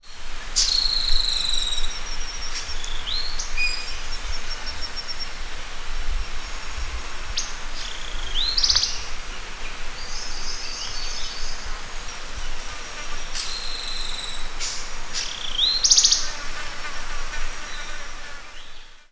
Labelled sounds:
Yellow-breasted Boatbill (Machaerirhynchus flaviventer)
- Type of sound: song
- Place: MacAlister Range, Cairns Regional, Queensland, Australia
- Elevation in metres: 90
- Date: 2011-07-10 07:00